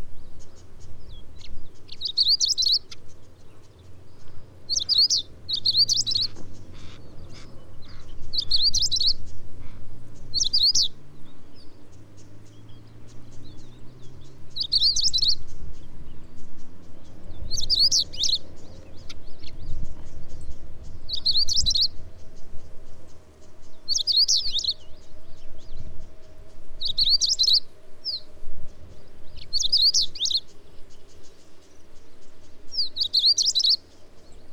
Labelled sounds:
Long-tailed Rosefinch (Carpodacus sibiricus)
- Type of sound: song